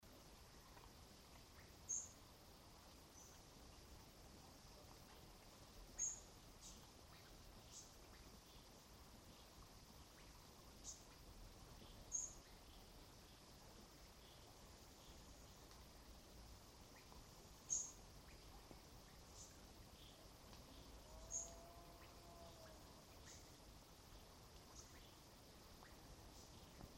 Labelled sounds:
Black-tailed Crake (Zapornia bicolor)
- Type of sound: Contact call, call
- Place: Kechuperi, West Sikkim, Sikkim, India
- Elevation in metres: 1800
- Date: 2016-01-16 07:35
- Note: A pair of Porzana bicolor were feeding alongside a single White-breasted Waterhen. The recording XC362557 although recorded on the same day was from a different area